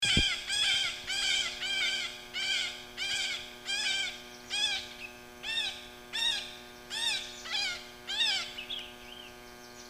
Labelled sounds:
Red-breasted Parakeet (Psittacula alexandri)
- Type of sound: flight call
- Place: Sorng Rokavorn Community Forest, Oddar Meanchey Province, Cambodia
- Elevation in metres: 60
- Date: 2010-11-23 09:10